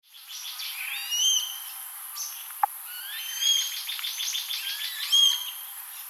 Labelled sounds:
African Harrier-Hawk (Polyboroides typus)
- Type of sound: call
- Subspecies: typus
- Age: juvenile
- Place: Gwassi Hills, Kenya
- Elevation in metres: 2200
- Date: 2016-10-30 10:00